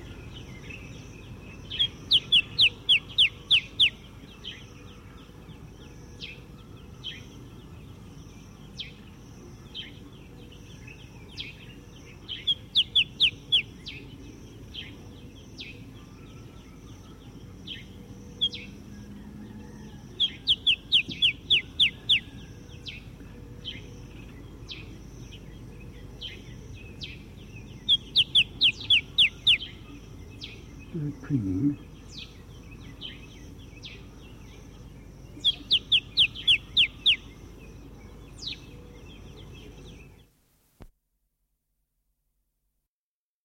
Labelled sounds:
Splendid Sunbird (Cinnyris coccinigastrus)
- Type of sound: song